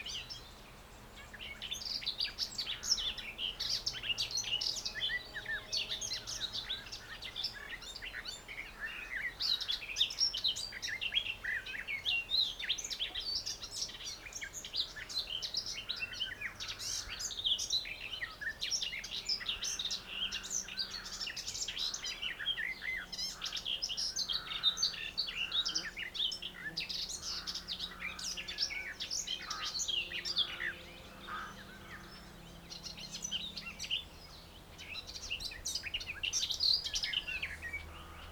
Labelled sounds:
Barred Warbler (Curruca nisoria)
- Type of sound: song